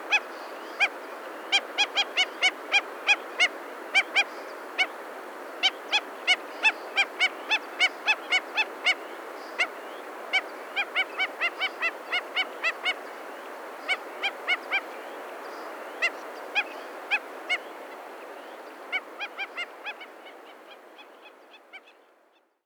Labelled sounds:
Black-necked Stilt (Himantopus mexicanus)